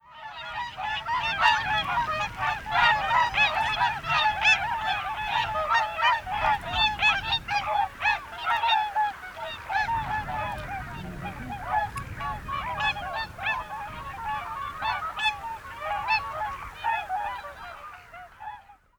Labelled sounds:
Whooper Swan (Cygnus cygnus)
- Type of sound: alarm call, call
- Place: Comuna Valea Nucarilor, Județul Tulcea, Romania
- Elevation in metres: 20
- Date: 2019-11-27 15:30